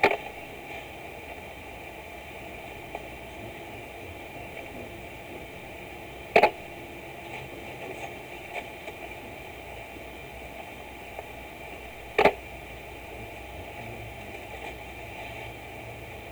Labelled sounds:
Poecilimon martinae